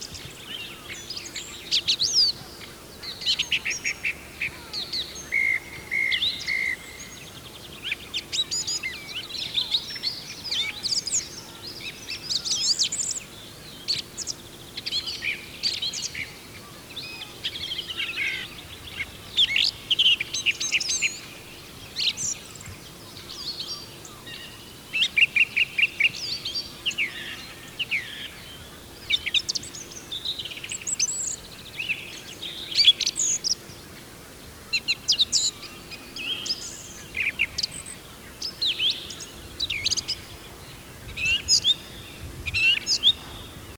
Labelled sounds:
Song Thrush (Turdus philomelos)
- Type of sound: song